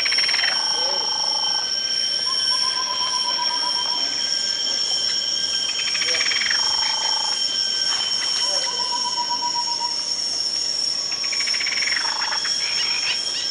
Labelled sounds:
Grey-hooded Babbler (Cyanoderma bicolor)